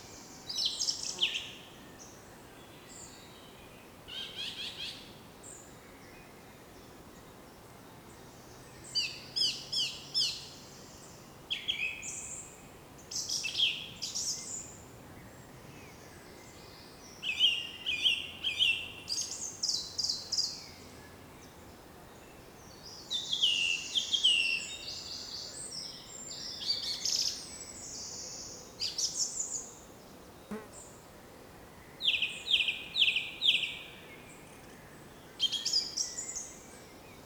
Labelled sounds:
Song Thrush (Turdus philomelos)
- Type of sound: song